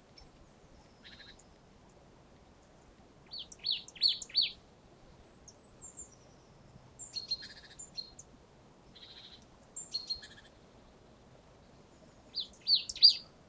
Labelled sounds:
Marsh Tit (Poecile palustris)